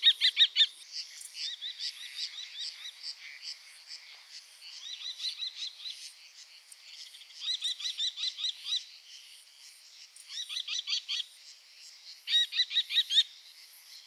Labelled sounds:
Common Kestrel (Falco tinnunculus)